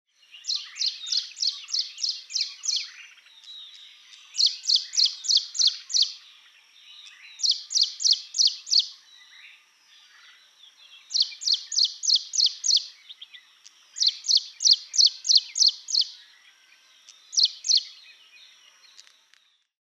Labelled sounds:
Ashy Prinia (Prinia socialis)
- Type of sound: song
- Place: Deshadan Mountain Resort, Munnar, Idukki County, Kerala, India
- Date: 2017-04-14 17:30